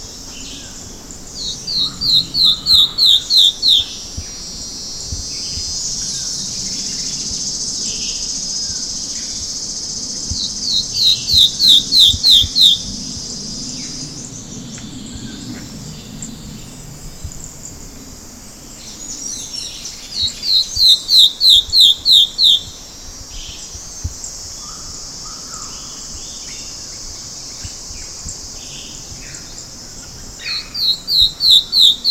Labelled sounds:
Star-throated Antwren (Rhopias gularis)
- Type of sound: song
- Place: Paraty, Rio de Janeiro, Brazil
- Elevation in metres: 1100
- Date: 2016-12-19 07:00